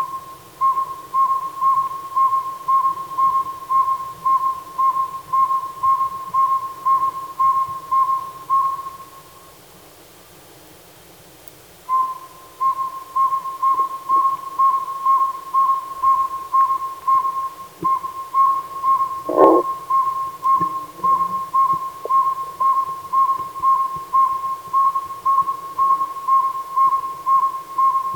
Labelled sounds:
Northern Saw-whet Owl (Aegolius acadicus)
- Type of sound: song